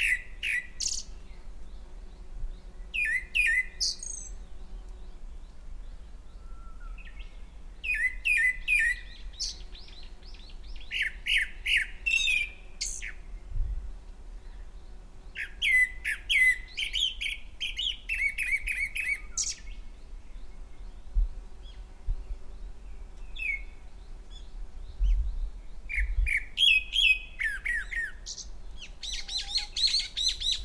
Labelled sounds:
Grey-backed Thrush (Turdus hortulorum)
- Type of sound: song